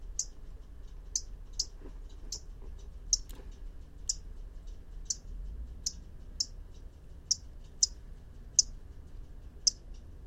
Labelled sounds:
MacGillivray's Warbler (Geothlypis tolmiei)
- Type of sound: call
- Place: Cerro Viejo San Augustin Cuyutlan, Jalisco, Mexico
- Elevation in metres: 1800
- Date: 2017-01-09 16:30
- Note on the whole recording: wildtronics mono amplified dr05 scrub